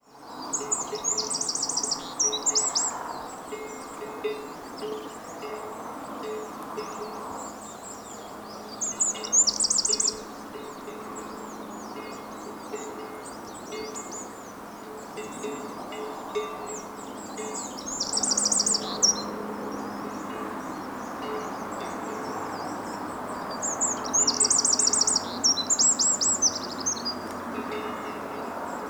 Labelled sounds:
Eurasian Wren (Troglodytes troglodytes)
- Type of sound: song
- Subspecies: troglodytes
- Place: Puerto de Navacerrada, Cercedilla, Comunidad de Madrid, Spain
- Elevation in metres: 1700
- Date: 2016-08-19 11:05